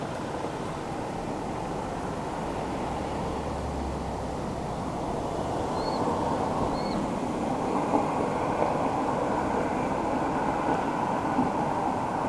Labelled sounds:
Little Grebe (Tachybaptus ruficollis)
- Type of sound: nocturnal flight call
- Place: Moeskroen, Henegouwen, Waals Gewest, Belgium
- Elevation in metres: 30
- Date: 2020-05-20 23:12